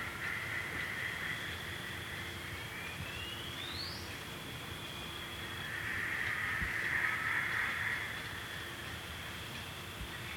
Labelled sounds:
Sickle-winged Guan (Chamaepetes goudotii)
- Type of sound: call